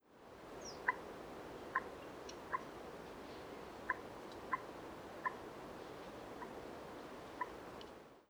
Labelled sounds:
Common Moorhen (Gallinula chloropus)
- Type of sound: call
- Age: adult
- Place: Aardlapalu, Kastre Rural Municipality, Tartu maakond, Estonia
- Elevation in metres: 30
- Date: 2022-08-08 06:30
- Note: Tuk-call. hpf